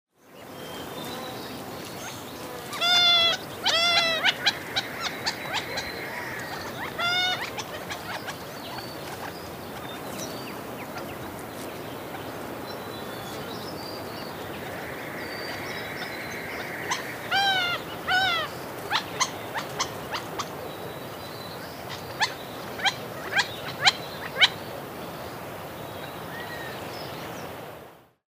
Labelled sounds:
Gambel's Quail (Callipepla gambelii)
- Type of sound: call
- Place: bird feeders on Foothills Road, Portal, Arizona, United States
- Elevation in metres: 1400
- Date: 2015-03-31 15:44
- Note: many quail in area around active bird feeders